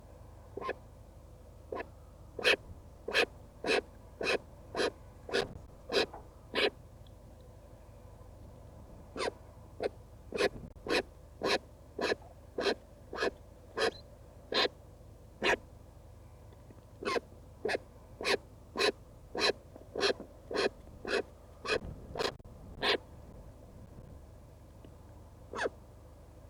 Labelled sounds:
Snow Petrel (Pagodroma nivea)
- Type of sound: begging call, call, hatchling or nestling
- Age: adult, nestling
- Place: Troll Station, Norway, Antarctica
- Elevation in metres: 1300
- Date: 2020-02-13 00:00